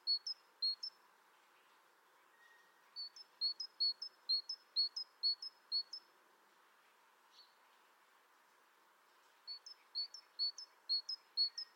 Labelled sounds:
Great Tit (Parus major)